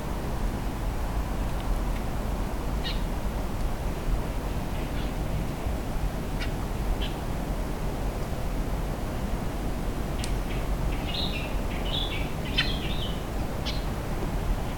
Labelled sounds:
Nauru Reed Warbler (Acrocephalus rehsei)